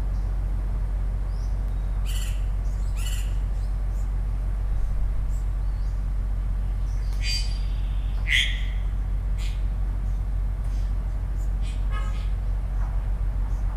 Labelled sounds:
Three-wattled Bellbird (Procnias tricarunculatus)
- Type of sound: song